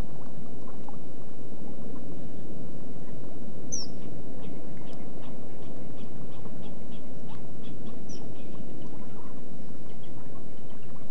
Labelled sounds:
Common Kingfisher (Alcedo atthis)
- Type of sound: flight call